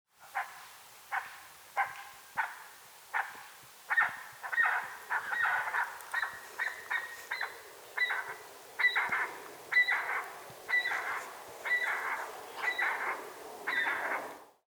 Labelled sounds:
Brown Eared Pheasant (Crossoptilon mantchuricum)
- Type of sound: call
- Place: Da'anshan, Beijing, Beijing Shi, China
- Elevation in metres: 1400
- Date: 2021-02-25 14:30